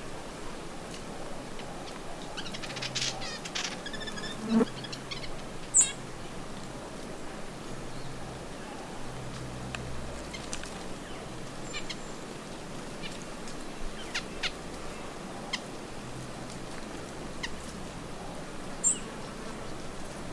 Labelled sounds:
Red-breasted Nuthatch (Sitta canadensis)